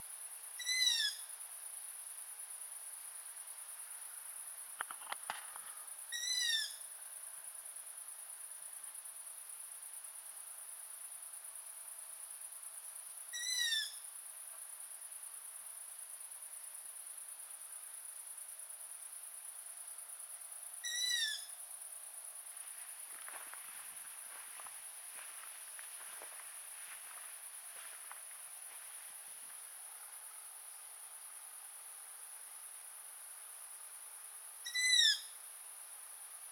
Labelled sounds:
Long-eared Owl (Asio otus)
- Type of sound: begging call, call
- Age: juvenile
- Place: Gmina Nowe Skalmierzyce (near Kalisz), Kalisz County, Greater Poland Voivodeship, Poland
- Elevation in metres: 140
- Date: 2021-07-22 22:30
- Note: The recording from small patch of trees around farmland. Noise in the lower frequency band has been removed